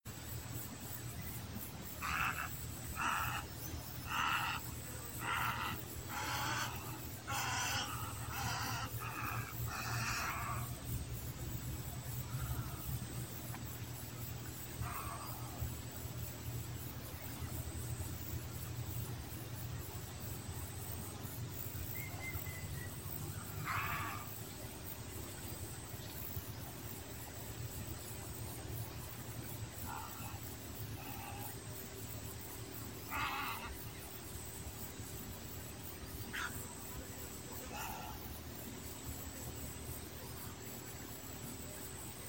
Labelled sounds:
Little Egret (Egretta garzetta)
- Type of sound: call, flight call
- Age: adult
- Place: Sikirevci, Općina Sikirevci, Brodsko-posavska županija, Croatia
- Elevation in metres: 80
- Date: 2021-08-01 10:00
- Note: Chasing one another while foraging